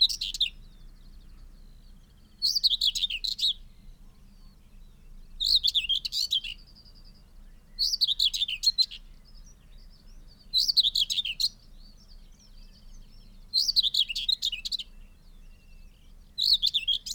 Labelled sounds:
Common Whitethroat (Curruca communis)
- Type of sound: song